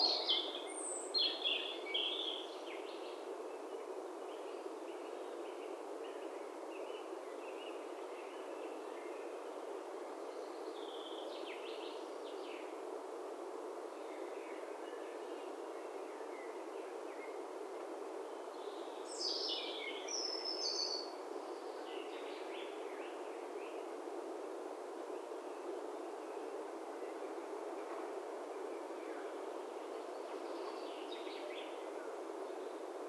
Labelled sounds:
European Robin (Erithacus rubecula)
- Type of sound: song